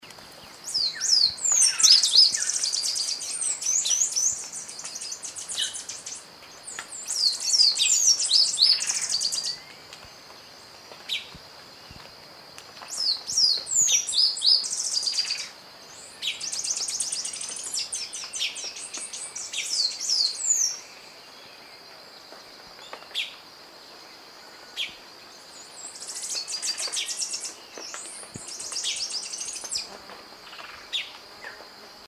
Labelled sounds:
Choco Brushfinch (Atlapetes crassus)
- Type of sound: song
- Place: Reserva Los Cedros, Imbabura, Ecuador
- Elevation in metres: 1400
- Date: 2008-06-21 06:55
- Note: More complex song phrases